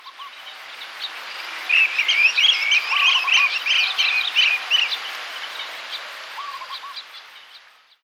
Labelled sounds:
Chestnut-headed Bee-eater (Merops leschenaulti)
- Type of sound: call
- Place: Thai Samakkhi Village, Amphoe Wang Nam Khiao, Chang Wat Nakhon Ratchasima, Thailand
- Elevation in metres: 440
- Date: 2020-09-05 15:42